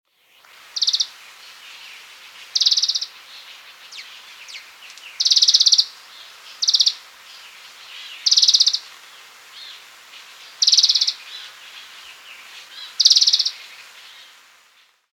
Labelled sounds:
Ultramarine Flycatcher (Ficedula superciliaris)
- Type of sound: call, song
- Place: Phulchowki, Nepal
- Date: 2001-03-18